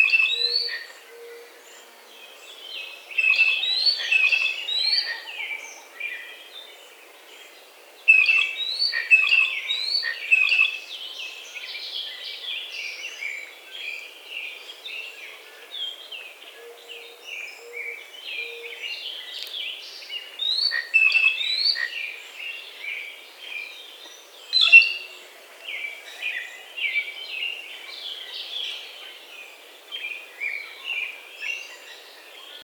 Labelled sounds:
Blue Jay (Cyanocitta cristata)
- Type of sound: call